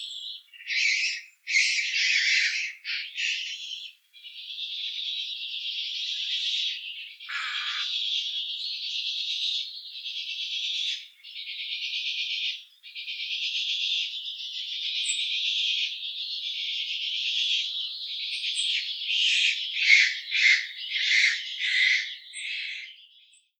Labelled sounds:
Little Egret (Egretta garzetta)
- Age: juvenile
- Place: La Guérinière, Vendée, Pays de la Loire, France
- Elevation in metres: 10
- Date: 2016-07-29 16:12
- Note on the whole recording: Calls from a nest in a high tree